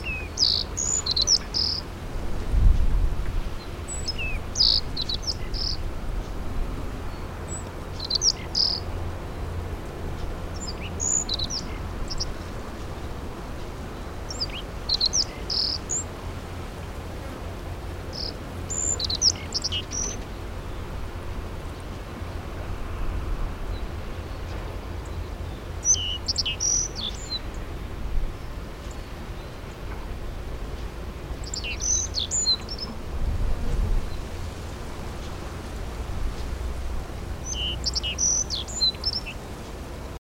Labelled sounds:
Black-faced Bunting (Emberiza spodocephala)
- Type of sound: call